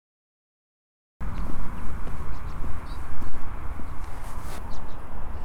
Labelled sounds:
Common Reed Bunting (Emberiza schoeniclus)
- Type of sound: aberrant, call
- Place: Almere, Almere, Flevoland, Netherlands
- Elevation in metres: 0
- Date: 2024-01-16 12:40